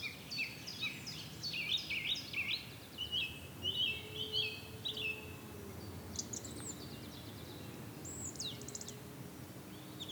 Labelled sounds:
Song Thrush (Turdus philomelos)
- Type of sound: song